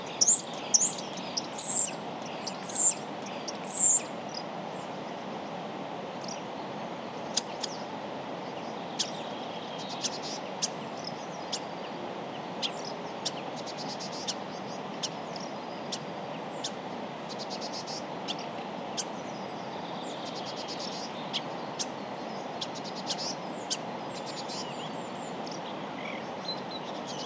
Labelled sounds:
Common Starling (Sturnus vulgaris)
- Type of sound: song
- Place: Baggböle, Umeå, Västerbottens län, Sweden
- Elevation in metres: 10
- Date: 2017-05-03 08:00